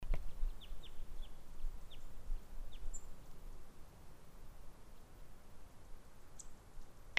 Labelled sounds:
Red Crossbill (Loxia curvirostra)
- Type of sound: call
- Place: Barfoot Junction, Chiricahua Mtns, Arizona, United States
- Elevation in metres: 2500
- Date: 2017-08-25 11:30